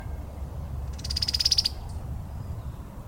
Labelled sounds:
Brown-headed Cowbird (Molothrus ater)
- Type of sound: call
- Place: Hyland Lake Park Reserve - Recreation Area (near Bloomington), Hennepin County, Minnesota, United States
- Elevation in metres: 260
- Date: 2020-06-23 08:30